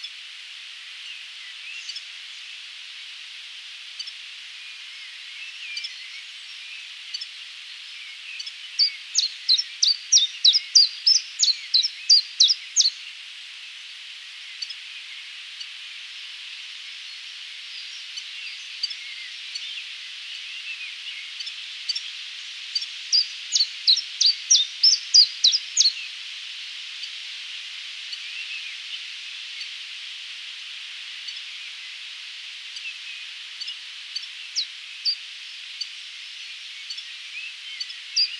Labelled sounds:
Mountain Chiffchaff (Phylloscopus sindianus)
- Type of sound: song